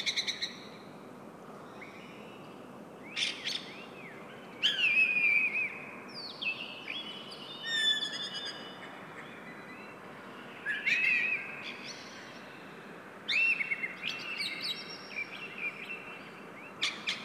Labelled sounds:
Chinese Blackbird (Turdus mandarinus)